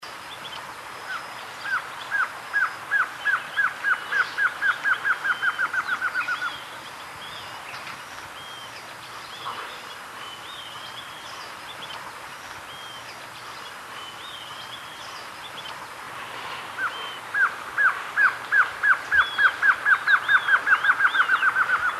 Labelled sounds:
Glossy Antshrike (Sakesphorus luctuosus)
- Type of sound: song
- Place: Barreira do Campo, Rio Araguaia, Santana do Araguaia, Pará, Brazil
- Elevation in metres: 170
- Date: 2004-04-28 9:51
- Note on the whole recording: DCB 470-20c